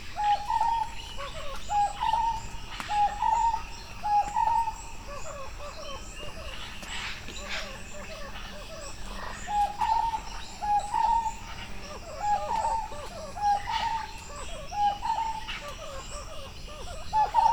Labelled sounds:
Starred Wood Quail (Odontophorus stellatus)
- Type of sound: song